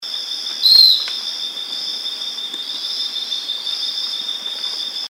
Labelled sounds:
Rufous Casiornis (Casiornis rufus)
- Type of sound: call
- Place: Cristalino Jungle Lodge, MT, Brazil
- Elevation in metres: 300
- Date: 2006-02-16 08:00
- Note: On the Serra Trail